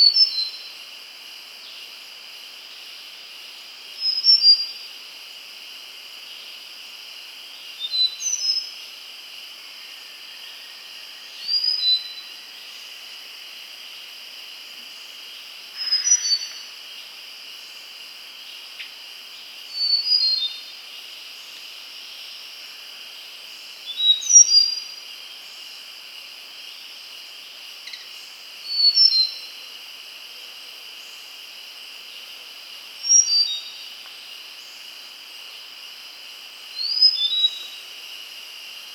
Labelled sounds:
Bornean Blue Flycatcher (Cyornis superbus)
- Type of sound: song